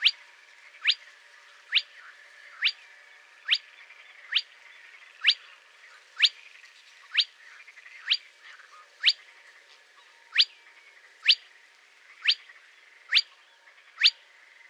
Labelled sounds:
Spotted Crake (Porzana porzana)
- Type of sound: song